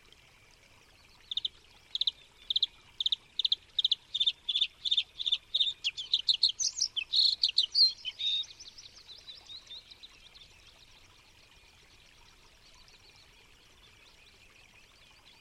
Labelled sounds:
Bluethroat (Luscinia svecica)
- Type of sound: song